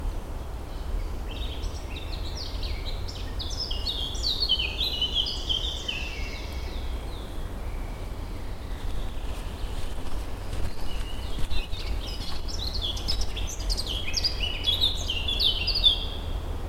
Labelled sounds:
Eurasian Blackcap (Sylvia atricapilla)
- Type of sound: song
- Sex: male
- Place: Verkių seniūnija (near Vilnius), Vilniaus miesto savivaldybė, Vilnius County, Lithuania
- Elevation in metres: 140
- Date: 2014-06-15 13:50
- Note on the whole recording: Conifer woodland in canopy mostly but mixed with some few other species mainly in undergrowth. Individual singing in medium level to canopy